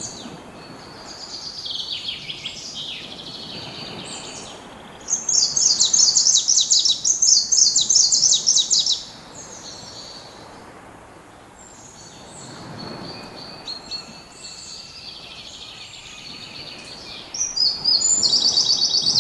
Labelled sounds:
Greenish Warbler (Phylloscopus trochiloides)
- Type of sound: call